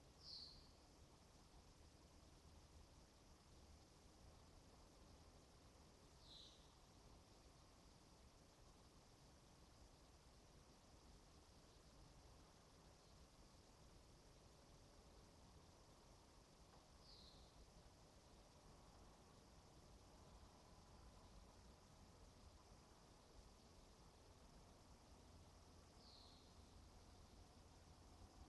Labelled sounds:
Blue Whistling Thrush (Myophonus caeruleus)
- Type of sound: call